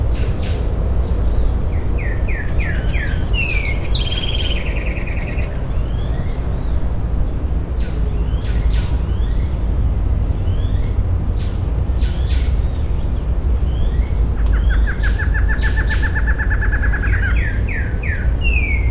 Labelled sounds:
Blue-grey Saltator (Saltator coerulescens)
- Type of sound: song
- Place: Villavicencio, Villavicencio, Meta, Colombia
- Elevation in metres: 440
- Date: 2020-11-19 07:00
- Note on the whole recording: There are several species (T. doliatus, T. aedon, C. leucotis). However I am interesting in the Saltator sound. I wonder if it is Saltator coerulescens or S. striatioectus. I think it is the first one but I am not sure. The bird was recorded in habitat with grasslands, busshes and galery forest. about 400-500 masl